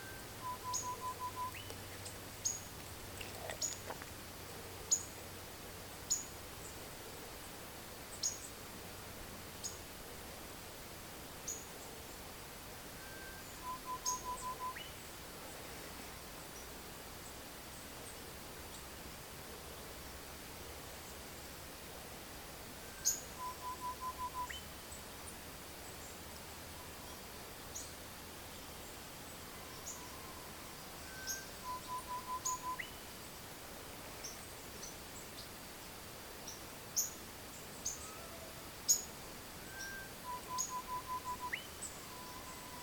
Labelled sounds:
Niceforo's Wren (Thryophilus nicefori)
- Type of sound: song
- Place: Los Santos, Santander, Colombia
- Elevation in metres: 1600
- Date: 2014-07-30 07:00